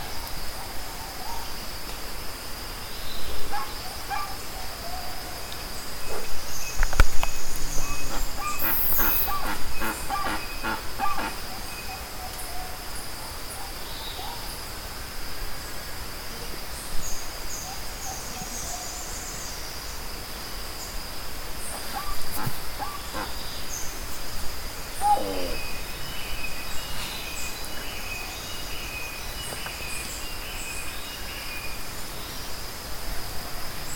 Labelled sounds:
Crested Guan (Penelope purpurascens)
- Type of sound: call